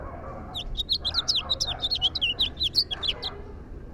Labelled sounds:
House Finch (Haemorhous mexicanus)
- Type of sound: song
- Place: Ensenada, Ensenada, Baja California, Mexico
- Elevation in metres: 30
- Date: 2016-10-21 16:00